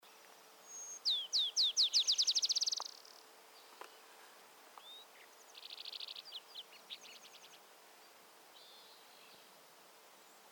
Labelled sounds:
Black-chinned Sparrow (Spizella atrogularis)
- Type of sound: song
- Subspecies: cana
- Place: Santa Ana River Valley, San Bernardino Mountains, United States
- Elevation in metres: 1800
- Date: 2001-06-03 07:00
- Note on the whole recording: 1st recording of this individual today